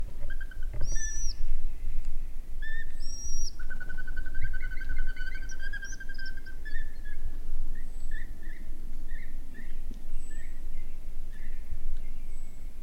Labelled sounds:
Eurasian Pygmy Owl (Glaucidium passerinum)
- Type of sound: call, copulation
- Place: Stolowe Mts. National Park, kłodzki, Województwo dolnośląskie, Poland
- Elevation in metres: 700
- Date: 2018-04-09 18:50